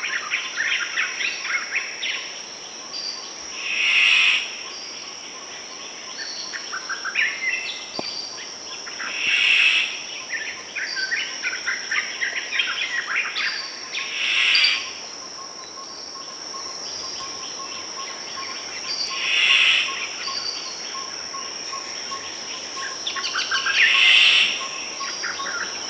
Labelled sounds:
Willard's Sooty Boubou (Laniarius willardi)
- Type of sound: alarm call